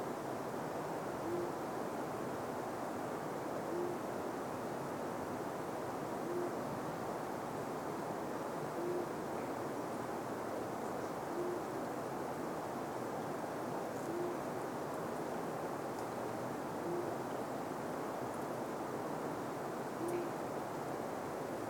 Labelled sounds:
Long-eared Owl (Asio otus)
- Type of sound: song